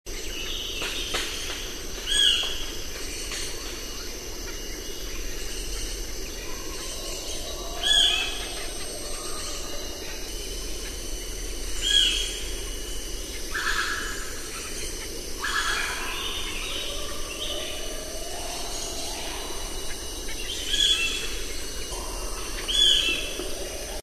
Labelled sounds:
Crimson-winged Woodpecker (Picus puniceus)
- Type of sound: call
- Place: Cabang Panti, Gunung Palung National Park, West Kalimantan, Borneo, Indonesia
- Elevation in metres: 60
- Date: 2000-10-05